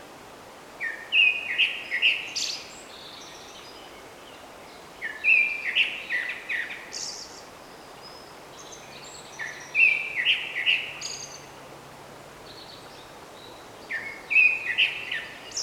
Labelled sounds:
Grey-backed Thrush (Turdus hortulorum)
- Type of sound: song